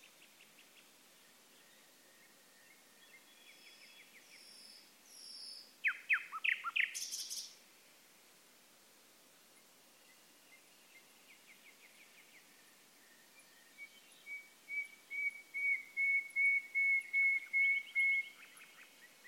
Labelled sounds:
Common Nightingale (Luscinia megarhynchos)
- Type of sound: song